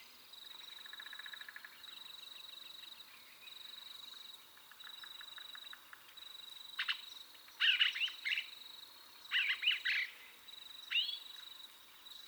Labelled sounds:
Eastern Bluebird (Sialia sialis)